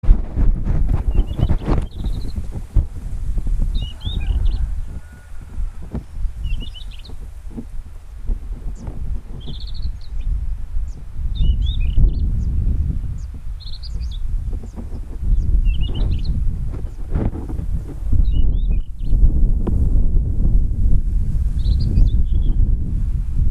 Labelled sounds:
Rufous-tailed Scrub Robin (Cercotrichas galactotes)
- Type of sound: song
- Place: bollullos par del condado, huelva, andalucía, Spain
- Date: 2014-05-24